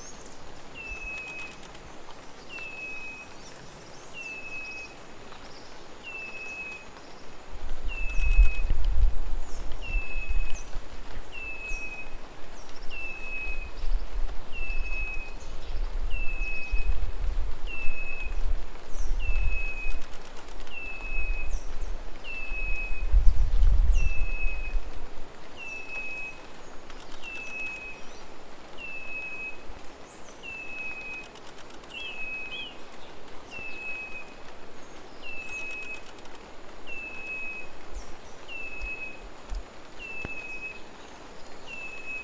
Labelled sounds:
Slaty-capped Shrike-Vireo (Vireolanius leucotis)
- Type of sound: song